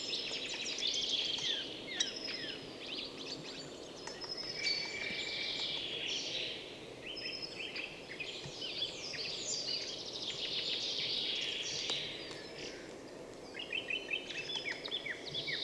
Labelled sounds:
Great Spotted Woodpecker (Dendrocopos major)
- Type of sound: alarm call, call
- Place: Bellefontaine, Jura, Bourgogne-Franche-Comté, France
- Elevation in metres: 1300
- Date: 2021-04-19 06:30